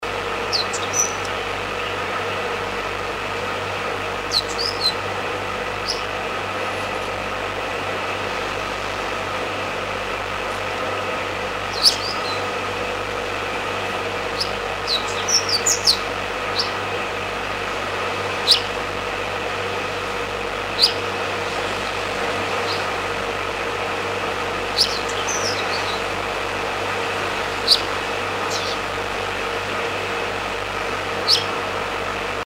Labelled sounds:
Reichenbach's Sunbird (Anabathmis reichenbachii)
- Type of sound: song
- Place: Atlantic Beach Hotel, Limbe, Cameroon
- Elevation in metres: 0
- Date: 2012-03-07
- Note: Singing from palm across from our balcony overlooking the ocean, filtered for ocean and mechanical sounds